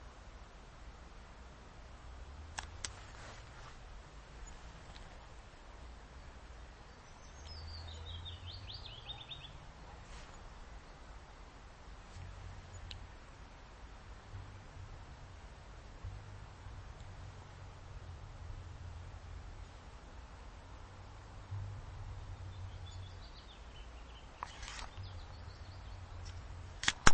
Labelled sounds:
Willow Warbler (Phylloscopus trochilus)
- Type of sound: song
- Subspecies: trochilus
- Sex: male
- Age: adult
- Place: Gmina Kęty (near Kęty), Powiat oświęcimski, Małopolskie, Poland
- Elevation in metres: 280
- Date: 2021-04-02 17:42
- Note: first one this year